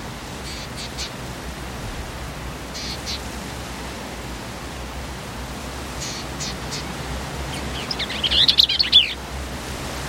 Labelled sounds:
Bell's Vireo (Vireo bellii)
- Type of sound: song
- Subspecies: bellii
- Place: Heritage Rail-Trail, South of Hayden Run Rd ~200m south of mile marker 2 across from nest box #10, United States
- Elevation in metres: 275
- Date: 2012-06-02